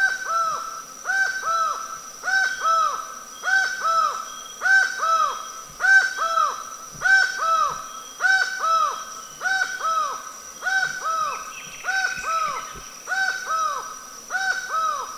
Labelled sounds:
Laughing Falcon (Herpetotheres cachinnans)
- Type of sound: song